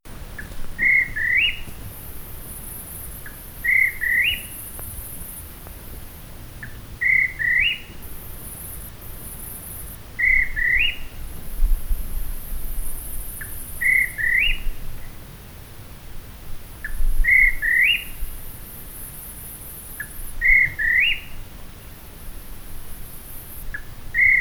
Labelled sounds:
Dusky Nightjar (Antrostomus saturatus)
- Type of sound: song
- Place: Volcan Baru National Park, Boquete, Chiriqui, Panama
- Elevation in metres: 2500
- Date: 2017-11-26 20:15
- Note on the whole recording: Nightjar came close in response to playback, and perched about 7 m from us. I had to edit the recording to eliminate human voices and playback; in addition, I normalized the recording to -3 dB